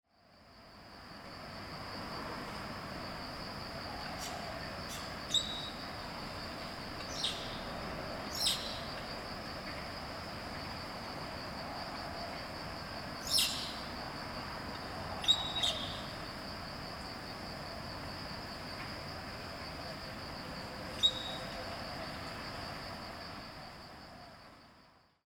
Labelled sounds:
Red-billed Starling (Spodiopsar sericeus)
- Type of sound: call
- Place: Tianlin Community, Shanghai, China
- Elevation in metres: 10
- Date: 2022-09-13 10:37